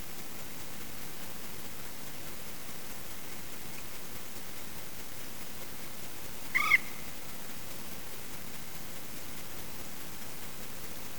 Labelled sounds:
Common Moorhen (Gallinula chloropus)
- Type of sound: call
- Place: Coddstown, Wexford, County Wexford, Ireland
- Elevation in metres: 0
- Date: 2023-11-04 01:00